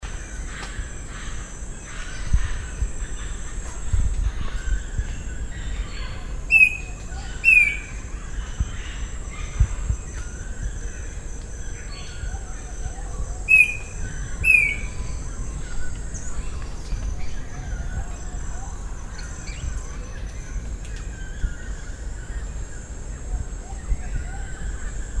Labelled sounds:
Chestnut-backed Antbird (Poliocrania exsul)
- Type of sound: song
- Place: Amigos de Osa, Piro, Peninsula de Osa, Puntarenas, Costa Rica
- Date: 2009-06-27